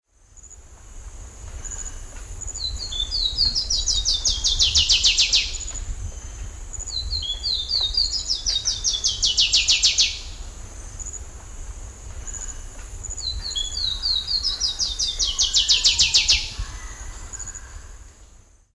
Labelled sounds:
Buff-rumped Warbler (Myiothlypis fulvicauda)
- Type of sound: song
- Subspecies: semicervina
- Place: Esmeraldas: Playa de Oro, village and vicinity, Río Santiago, Ecuador
- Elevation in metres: 130